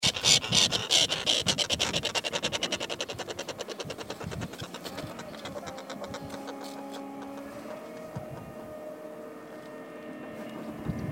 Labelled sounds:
Snow Petrel (Pagodroma nivea)
- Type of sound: alarm call
- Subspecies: nivea
- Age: nestling
- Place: Zhongshan station, Antarctica
- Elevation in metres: 60
- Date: 2018-12-09 23:45